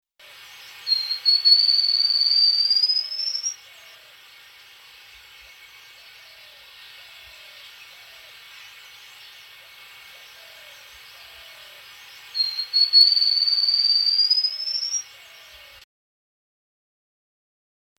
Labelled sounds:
Grey-throated Babbler (Stachyris nigriceps)
- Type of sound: song
- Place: Nepal